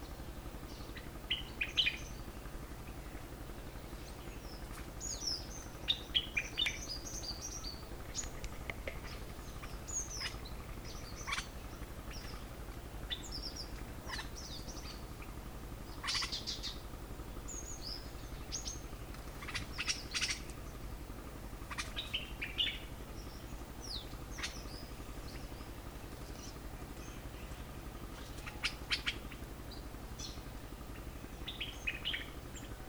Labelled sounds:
Common Bulbul (Pycnonotus barbatus)